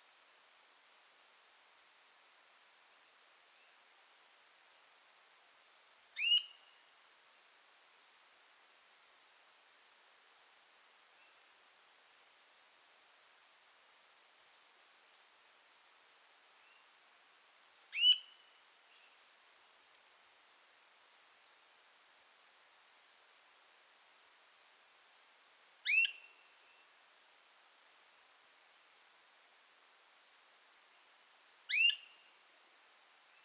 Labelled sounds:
Nutting's Flycatcher (Myiarchus nuttingi)
- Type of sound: call